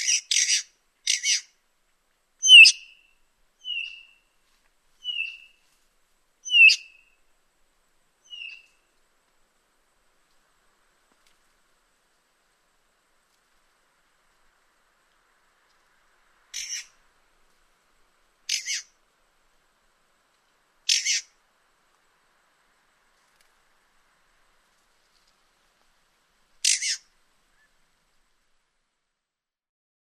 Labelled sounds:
Van Dam's Vanga (Xenopirostris damii)
- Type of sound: call